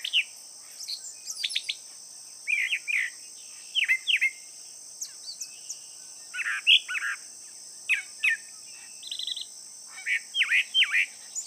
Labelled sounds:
Brown Thrasher (Toxostoma rufum)
- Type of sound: song